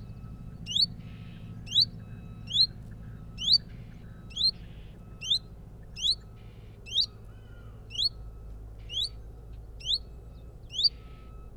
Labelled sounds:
Common Chiffchaff (Phylloscopus collybita)
- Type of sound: call